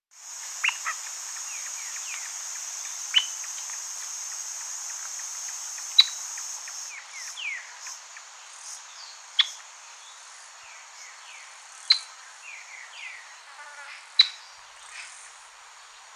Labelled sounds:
Maranon Crescentchest (Melanopareia maranonica)
- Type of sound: call
- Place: Jaén area, Cajamarca, Peru
- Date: 2007-12-26 14:30
- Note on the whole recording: ID certainty 100%. (Archiv. tape 522 side A track 56 seq. A)